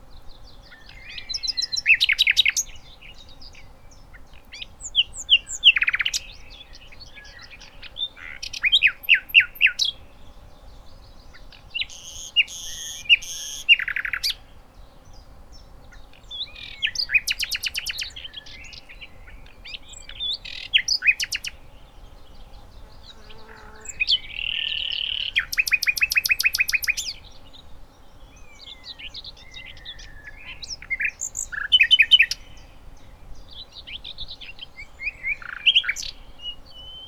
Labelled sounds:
Common Nightingale (Luscinia megarhynchos)
- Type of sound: song